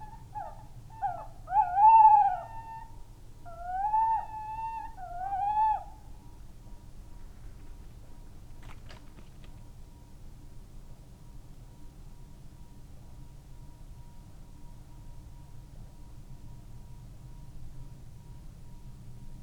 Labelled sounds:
Tawny Owl (Strix aluco)
- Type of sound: song